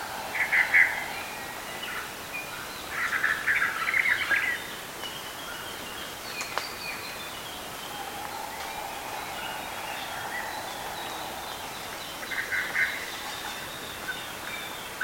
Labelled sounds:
Little Greenbul (Eurillas virens)
- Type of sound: song
- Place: Suni camp, Chita Forest, southern Udzungwa Scarp, Tanzania
- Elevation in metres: 1502
- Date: 2019-07-20 07:02